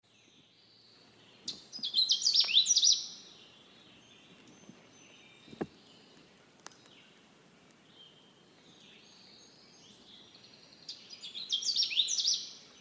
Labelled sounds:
Canada Warbler (Cardellina canadensis)
- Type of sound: song
- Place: Caroline (near Brooktondale), Tompkins County, New York, United States
- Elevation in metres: 420
- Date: 2018-06-29 08:00